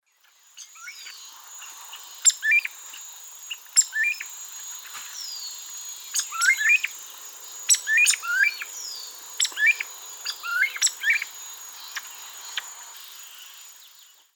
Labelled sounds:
Groove-billed Ani (Crotophaga sulcirostris)
- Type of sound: call
- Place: Manabí: Pedernales, Ecuador
- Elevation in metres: 30